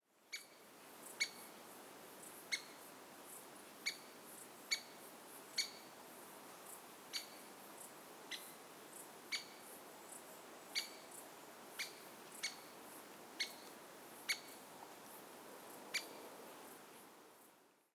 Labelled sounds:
Lesser Spotted Woodpecker (Dryobates minor)
- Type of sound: call
- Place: Gmina Krzemieniewo (near Bojanice), leszczyński, Wielkopolskie, Poland
- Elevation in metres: 100
- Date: 2021-08-08 20:30
- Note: Mostly Pine forest. ME 66, Tascam DR-100 MK III